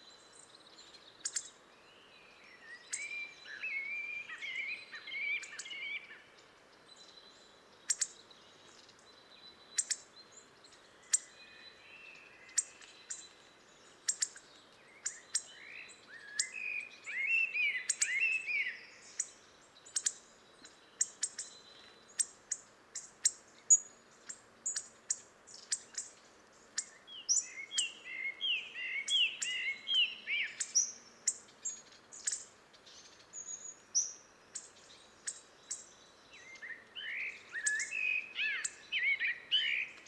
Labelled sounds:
Hawfinch (Coccothraustes coccothraustes)